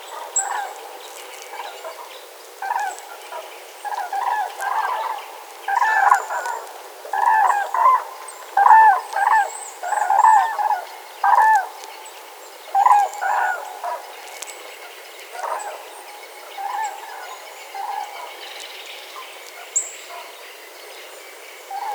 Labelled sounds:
Common Crane (Grus grus)
- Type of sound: flight call
- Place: Saint-Sulpice-Laurière, Haute-Vienne, Nouvelle-Aquitaine, France
- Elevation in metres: 500
- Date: 2013-03-04 10:34